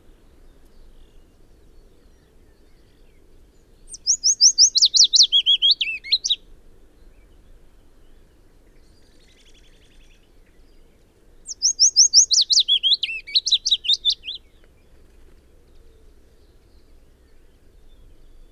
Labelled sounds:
Willow Warbler (Phylloscopus trochilus)
- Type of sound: song